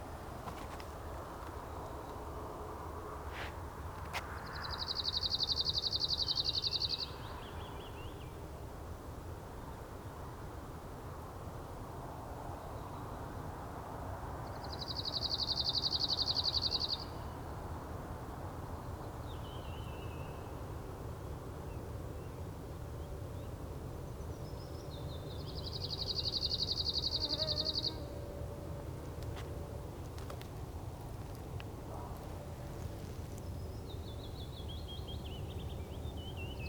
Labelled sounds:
Arctic Warbler (Phylloscopus borealis)
- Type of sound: song